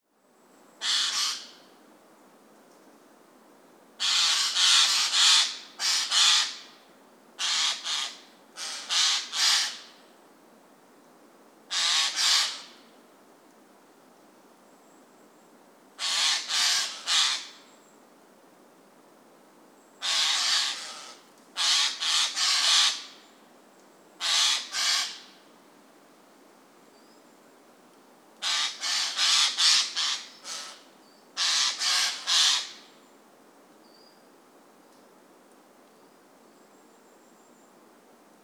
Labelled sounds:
Eurasian Jay (Garrulus glandarius)
- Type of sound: call
- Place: Trizac, Cantal, Auvergne-Rhône-Alpes, France
- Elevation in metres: 1100
- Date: 2020-09-05 11:05